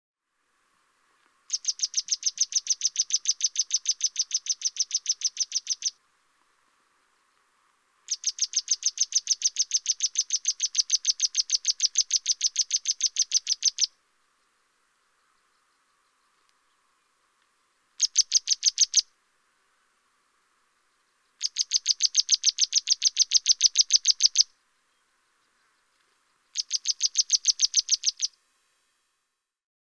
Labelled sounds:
Karoo Prinia (Prinia maculosa)
- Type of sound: song
- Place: Bain's Kloof, Wellington, Western Cape, South Africa
- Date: 2017-09-17 14:30